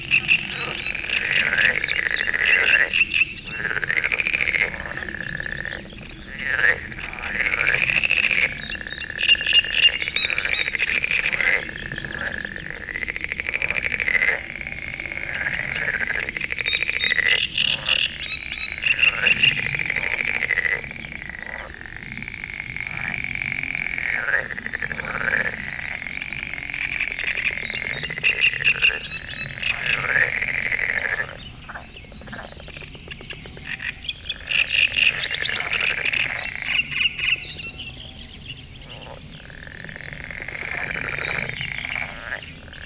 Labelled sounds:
Marsh Frog (Pelophylax ridibundus)
- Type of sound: advertisement call
- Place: Gmina Tykocin (near Kiermusy), Powiat białostocki, Podlaskie, Poland
- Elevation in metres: 100
- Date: 2014-05-14 04:55